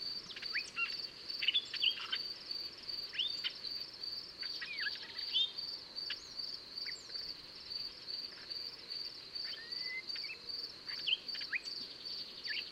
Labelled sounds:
Hooded Oriole (Icterus cucullatus)
- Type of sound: dawn song